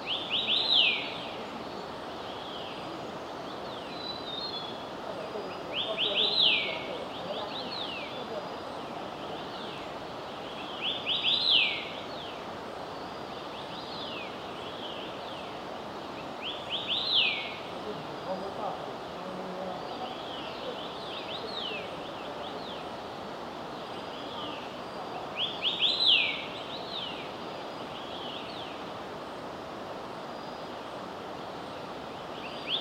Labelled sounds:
White-eared Sibia (Heterophasia auricularis)
- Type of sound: song